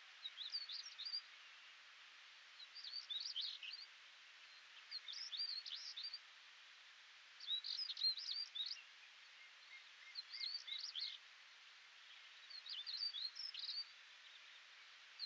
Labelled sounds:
European Stonechat (Saxicola rubicola)
- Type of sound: song